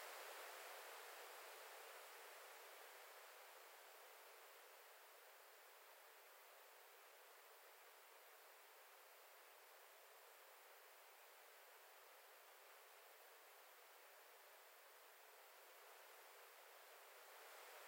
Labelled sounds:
Tawny Owl (Strix aluco)
- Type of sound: song